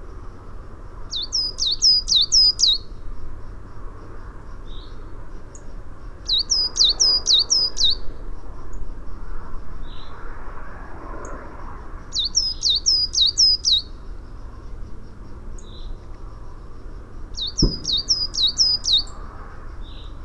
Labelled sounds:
Coal Tit (Periparus ater)
- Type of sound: song